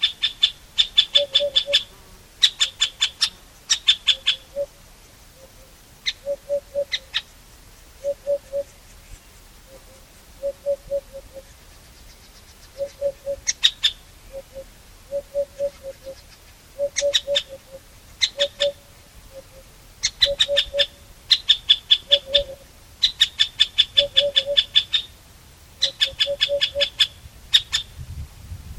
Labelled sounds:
Middle Spotted Woodpecker (Dendrocoptes medius)
- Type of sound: alarm call